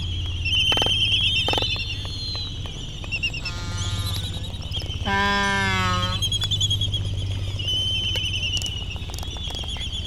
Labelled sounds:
Laysan Albatross (Phoebastria immutabilis)